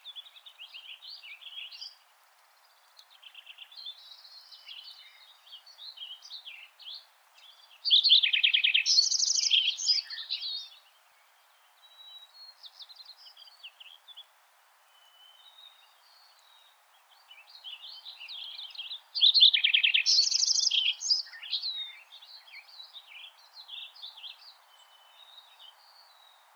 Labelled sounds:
Lincoln's Sparrow (Melospiza lincolnii)
- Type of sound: song